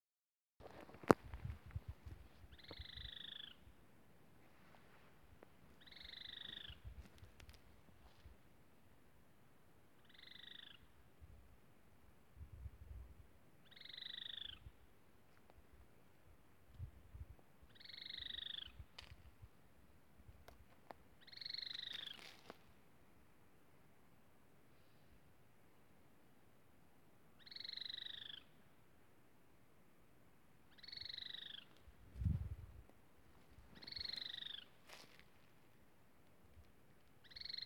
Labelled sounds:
Perija Tapaculo (Scytalopus perijanus)
- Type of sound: call
- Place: Cesar, Manaure, Serranía del Perijá, arriba de El Cinco, Colombia
- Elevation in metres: 2800
- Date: 2017-01-20 16:00